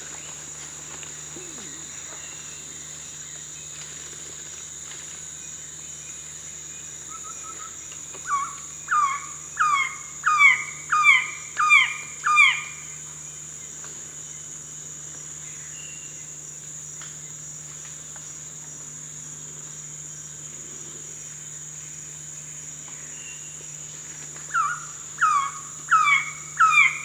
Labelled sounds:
Red-naped Trogon (Harpactes kasumba)
- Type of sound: song